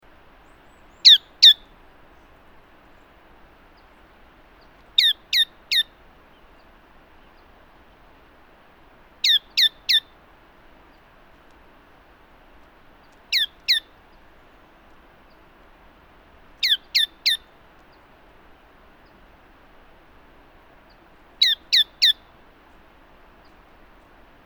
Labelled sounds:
Tschudi's Tapaculo (Scytalopus acutirostris)
- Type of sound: call
- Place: Puente Carrizales area, Satipo Road, Junin, Peru
- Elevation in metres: 3300
- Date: 2011-10-01 07:00
- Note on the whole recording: natural vocalization; calls from an unseen bird